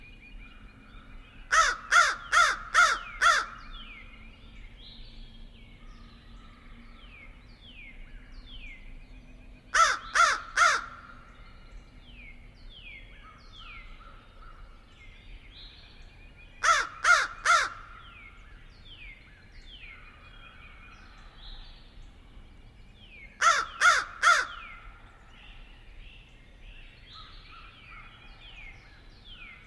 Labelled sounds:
American Crow (Corvus brachyrhynchos)
- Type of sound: call
- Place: Sewanee, Franklin County, Tennessee, United States
- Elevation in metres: 580
- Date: 2007-04-23 06:10